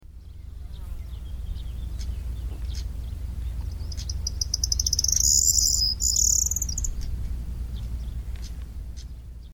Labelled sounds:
Corn Bunting (Emberiza calandra)
- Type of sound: song
- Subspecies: calandra
- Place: Mucelle, Challex, Ain, France
- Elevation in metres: 460
- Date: 2012-05-11